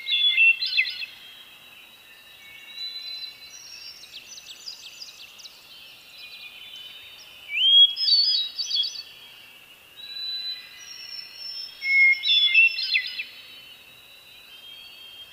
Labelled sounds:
Hermit Thrush (Catharus guttatus)
- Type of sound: song